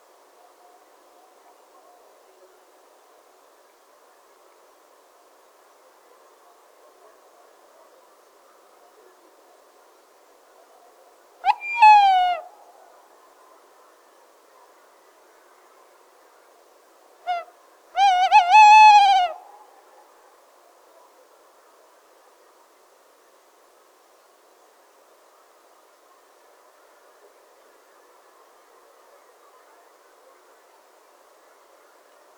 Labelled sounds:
Tawny Owl (Strix aluco)
- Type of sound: song